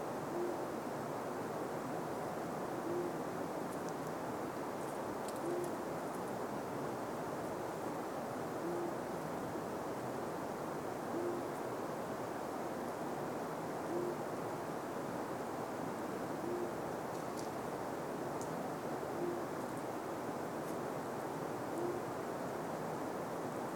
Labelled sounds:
Long-eared Owl (Asio otus)
- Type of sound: song